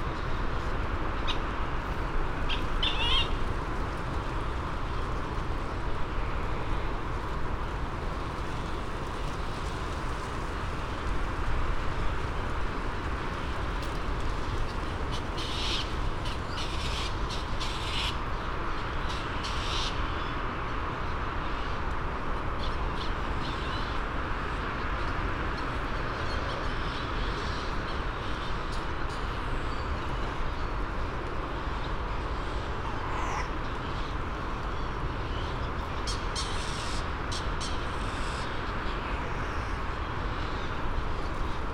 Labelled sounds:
Bonin Petrel (Pterodroma hypoleuca)